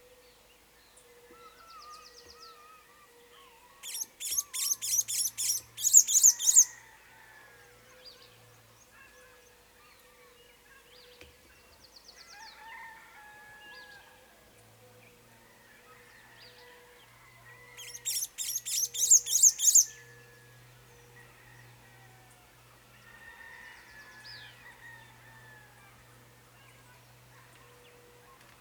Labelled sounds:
Lesser Antillean Bullfinch (Loxigilla noctis)
- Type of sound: song